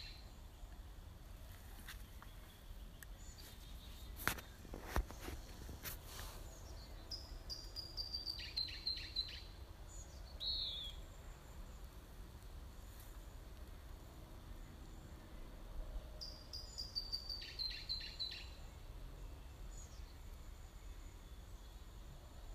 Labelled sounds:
California Towhee (Melozone crissalis)
- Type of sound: song